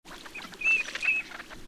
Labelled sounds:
Eurasian Teal (Anas crecca)
- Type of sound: song
- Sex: male
- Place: Nowy Złaków, Łowicz County, Łódź Voivodeship, Poland
- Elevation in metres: 80
- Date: 2014-04-13 17:00
- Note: Head up and beck display with full overtones